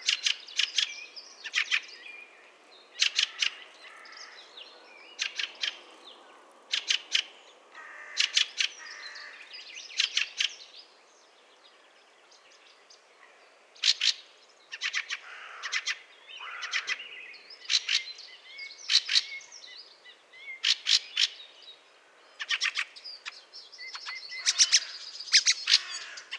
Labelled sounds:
Fieldfare (Turdus pilaris)
- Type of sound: song